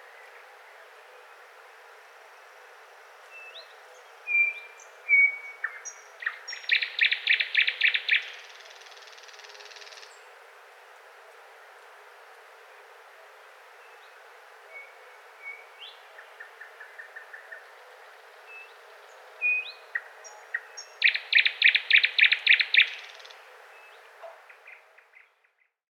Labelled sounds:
Thrush Nightingale (Luscinia luscinia)
- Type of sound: song